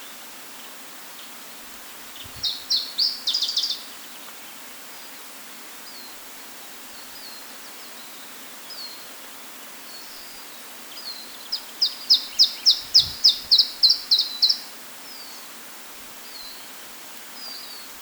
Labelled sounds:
Iberian Chiffchaff (Phylloscopus ibericus)
- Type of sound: song